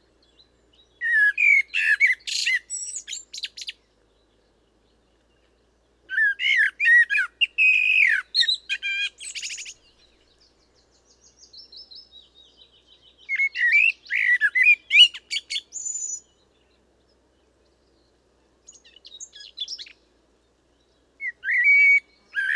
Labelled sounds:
Common Blackbird (Turdus merula)
- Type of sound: song